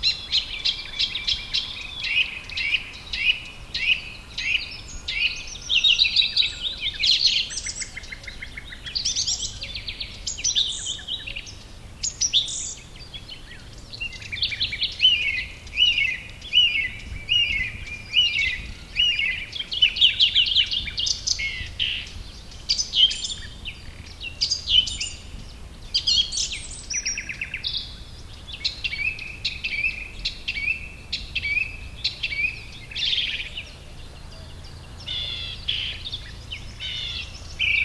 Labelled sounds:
Song Thrush (Turdus philomelos)
- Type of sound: song